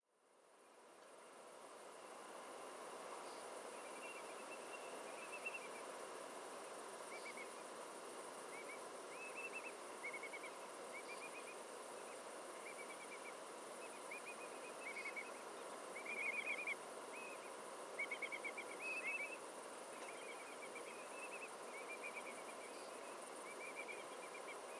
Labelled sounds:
Eurasian Whimbrel (Numenius phaeopus)
- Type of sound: nocturnal flight call
- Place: Landsort, Nynäshamn Municipality, Stockholms län, Sweden
- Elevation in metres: 10
- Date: 2023-08-15 01:00